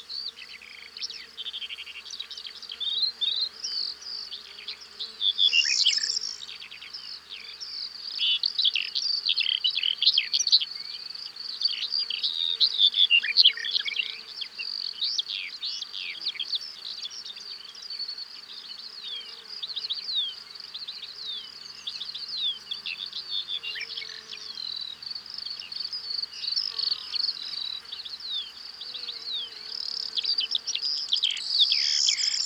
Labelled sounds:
Black-headed Bunting (Emberiza melanocephala)